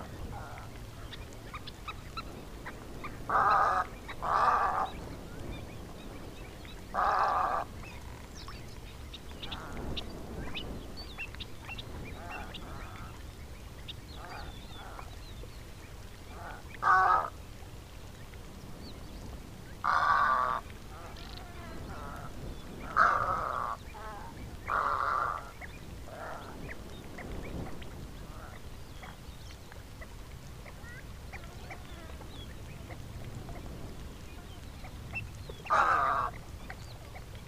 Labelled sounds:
Little Egret (Egretta garzetta)
- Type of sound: call